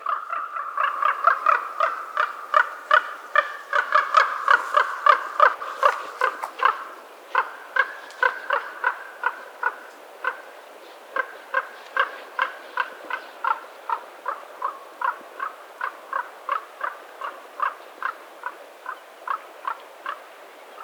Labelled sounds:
Northern Raven (Corvus corax)
- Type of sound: flight call
- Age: adult
- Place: Tiffany Lake, Okanogan County, Washington, United States
- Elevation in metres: 2000
- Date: 2020-06-15 11:11
- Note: Bird in high alpine burned area near a lake escorting a Bald Eagle out of it's territory